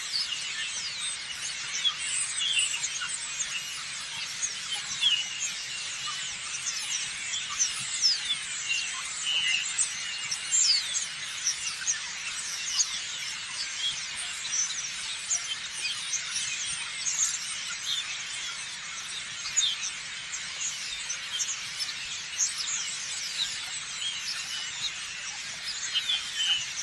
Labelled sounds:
Common Starling (Sturnus vulgaris)